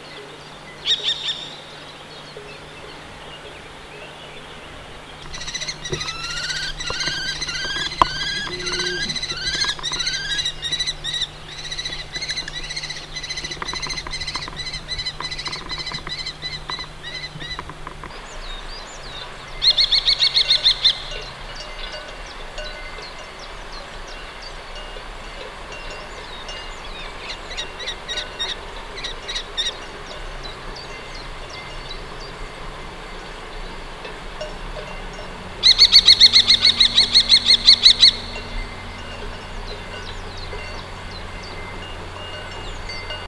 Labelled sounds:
Common Kestrel (Falco tinnunculus)